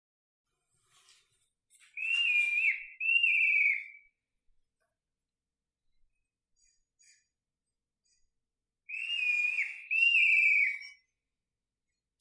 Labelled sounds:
Montane Nightjar (Caprimulgus poliocephalus)
- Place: Arusha, Arusha Urban, Arusha Region, Tanzania
- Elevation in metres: 1300
- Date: 2022-09-19 21:00